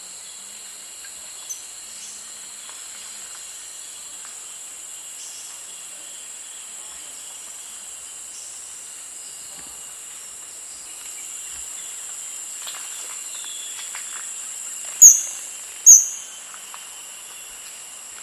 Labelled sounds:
Oriental Dwarf Kingfisher (Ceyx erithaca)
- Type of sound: call
- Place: Rainforest Discovery Center, Forest Trail, Sepilok, Sandakan, Sabah, Malaysia
- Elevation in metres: 20
- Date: 2013-08-19 09:00